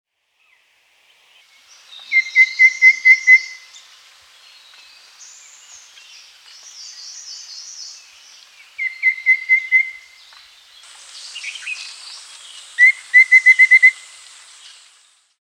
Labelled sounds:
Rufous-fronted Babbler (Cyanoderma rufifrons)
- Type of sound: song
- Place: Doi Chiang Dao, Thailand
- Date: 1998-02-20